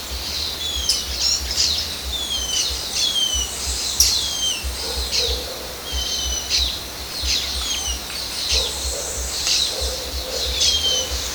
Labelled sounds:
Unicolored Antwren (Myrmotherula unicolor)
- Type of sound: song
- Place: Bairro do Guaraú, Peruíbe, São Paulo State, Brazil
- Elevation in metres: 8
- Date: 2012-08-04